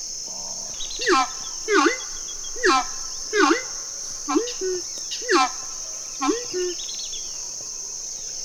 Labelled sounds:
Horned Screamer (Anhima cornuta)
- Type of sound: song
- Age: adult
- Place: Finca San Jorge, Morelia/Caquetá, Colombia
- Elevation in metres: 240
- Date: 2023-08-27 06:00